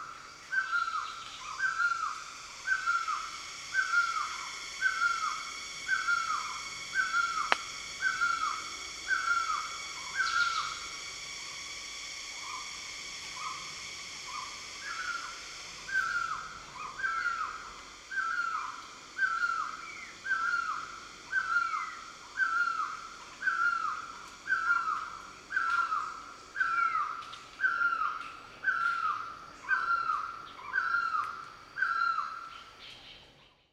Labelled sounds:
Great Barbet (Psilopogon virens)
- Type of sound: song